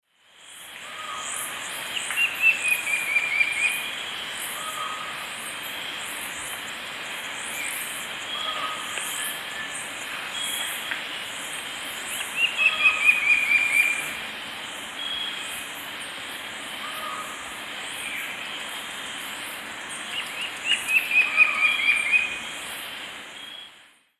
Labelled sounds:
Brown-billed Scythebill (Campylorhamphus pusillus)
- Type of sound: song
- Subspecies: pusillus
- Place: Napo: Volcán Sumaco, Ecuador
- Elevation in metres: 1700